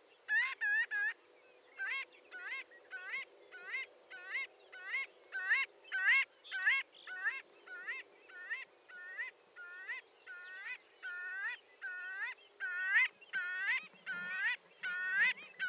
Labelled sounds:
Marbled Godwit (Limosa fedoa)
- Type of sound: call